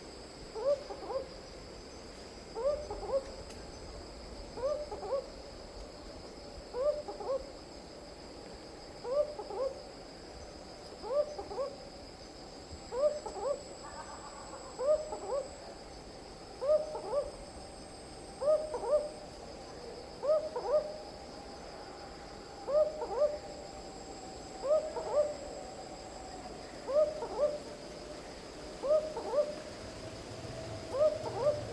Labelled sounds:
Timor Boobook (Ninox fusca)
- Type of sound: call